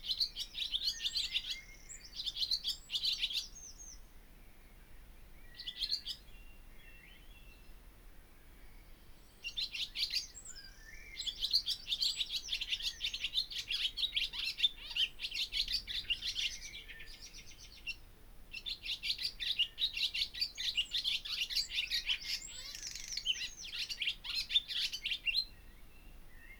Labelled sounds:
Barn Swallow (Hirundo rustica)
- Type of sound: song